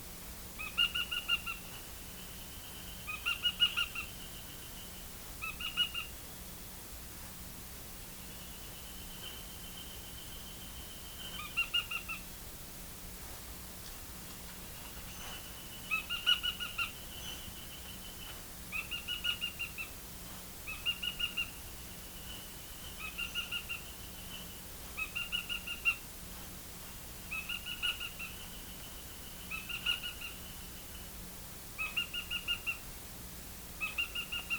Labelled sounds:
Narino Tapaculo (Scytalopus vicinior)
- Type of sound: call